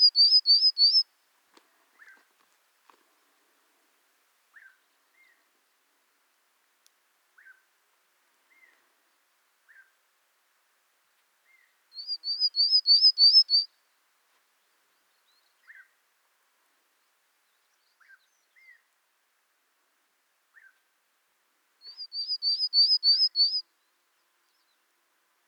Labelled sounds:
Rosy Pipit (Anthus roseatus)
- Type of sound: song